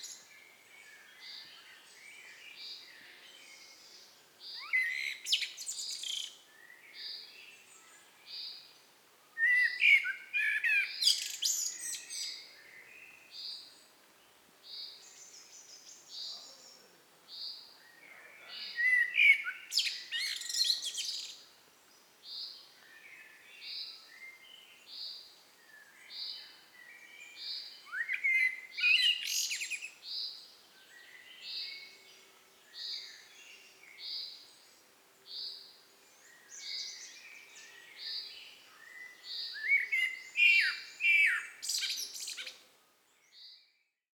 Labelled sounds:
Common Blackbird (Turdus merula)
- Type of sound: song